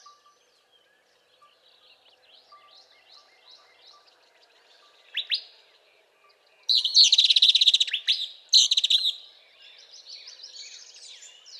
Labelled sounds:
Curve-billed Thrasher (Toxostoma curvirostre)
- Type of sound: call